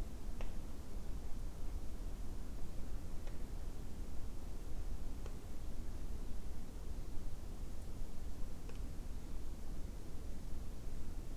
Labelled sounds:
Long-eared Owl (Asio otus)